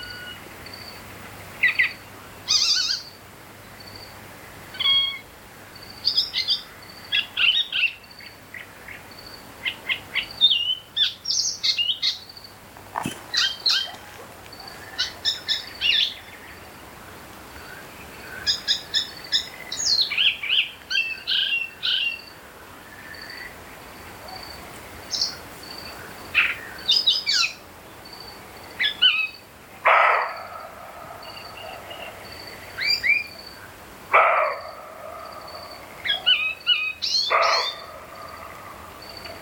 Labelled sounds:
Icterine Warbler (Hippolais icterina)